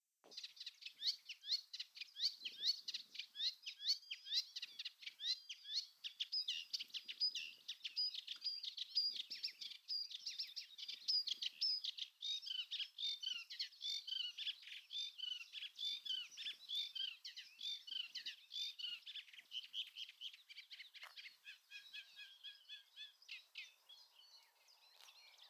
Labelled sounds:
Eurasian Reed Warbler (Acrocephalus scirpaceus)
- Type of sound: song
- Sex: male
- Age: adult
- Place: Arrondissement Mechelen (near Bornem), Antwerp, Flanders, Belgium
- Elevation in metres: 0
- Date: 2022-05-06 12:30
- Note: Hi-pass filter used to eliminate minor wind sound. Bird was singing in reed stocks